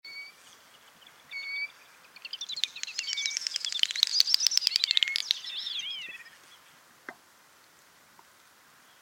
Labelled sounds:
Great Snipe (Gallinago media)
- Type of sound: song
- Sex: male
- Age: adult
- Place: Skjellbreid, Lierne Municipality, Trøndelag, Norway
- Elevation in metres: 650
- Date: 2020-06-20 23:15